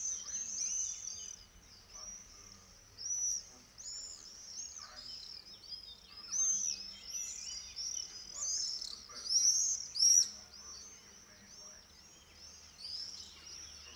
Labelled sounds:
Common Swift (Apus apus)
- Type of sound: flight call